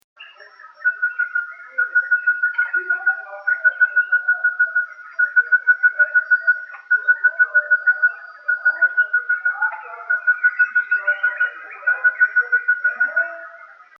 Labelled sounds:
Yellow-throated Tinkerbird (Pogoniulus subsulphureus)
- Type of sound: call
- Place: Semuliki Forest NP, Uganda
- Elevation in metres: 715
- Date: 2010-08-08 13:10